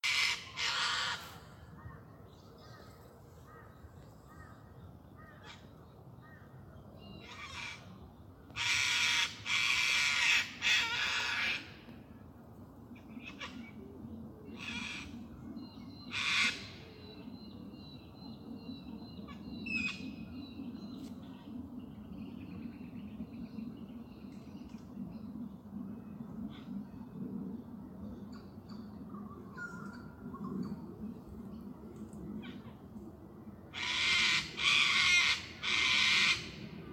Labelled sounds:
Sulphur-crested Cockatoo (Cacatua galerita)
- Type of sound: call
- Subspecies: galerita
- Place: Aspley, Brisbane City, Queensland, Australia
- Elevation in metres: 30
- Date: 2019-09-13 07:53
- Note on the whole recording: one cockatoo calling to another, presumably a pair, high up in eucalyptus; recording modified to reduce some background traffic drone